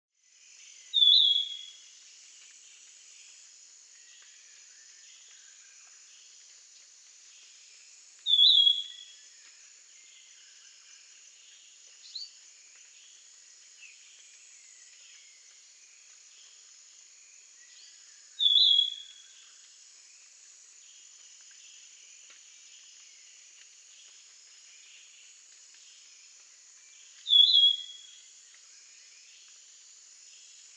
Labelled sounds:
Bornean Black-capped Babbler (Pellorneum capistratoides)
- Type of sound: song
- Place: Kawag Danum, Sabah, Borneo, Malaysia
- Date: 2017-02-18 07:30